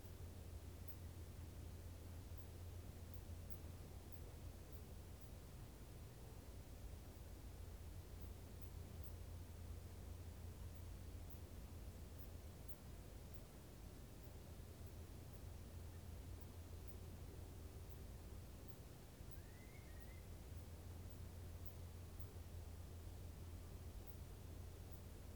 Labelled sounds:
Eurasian Curlew (Numenius arquata)
- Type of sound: nocturnal flight call